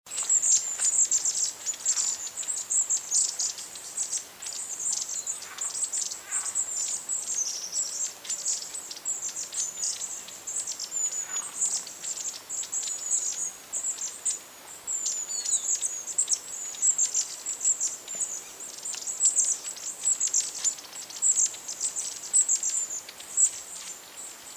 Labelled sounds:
Long-tailed Tit (Aegithalos caudatus)
- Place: Berlin, Spandau Forest, Germany
- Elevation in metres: 30
- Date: 2020-09-11 10:44
- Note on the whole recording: Various calls. A flock foraging in trees near forest lake